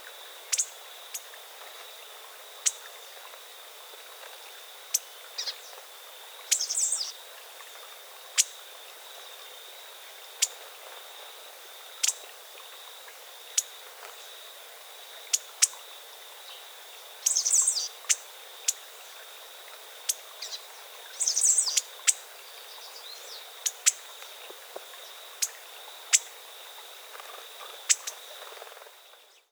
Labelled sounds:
Black-faced Tanager (Schistochlamys melanopis)
- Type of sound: call
- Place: Chinchipe, Zamora-Chinchipe, Ecuador
- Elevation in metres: 1100
- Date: 2023-02-09 12:30
- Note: Same as XC779485